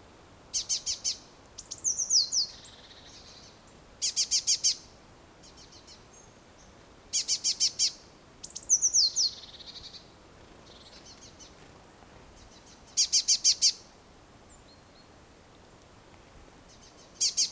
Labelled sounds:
Eurasian Blue Tit (Cyanistes caeruleus)